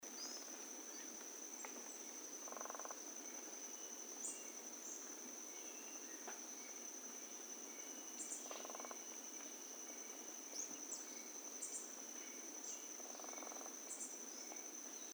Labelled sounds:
Lita Woodpecker (Piculus litae)
- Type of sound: drumming
- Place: 2.7km E Alto Tambo, Esmeraldas, Ecuador
- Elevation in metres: 890
- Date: 1997-07-28 08:30
- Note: Natural drum from a bird possibly attending an army ant swarm